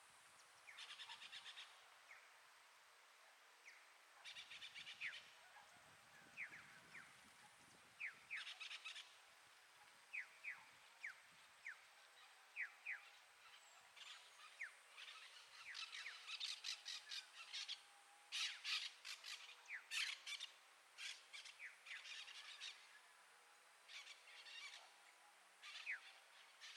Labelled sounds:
Brown-throated Parakeet (Eupsittula pertinax)
- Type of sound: call, flight call
- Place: Colosó, Sucre, Colombia
- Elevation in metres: 130
- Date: 2017-02-17 17:30
- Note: Gallery forest/farmland ecotone. Recording filtered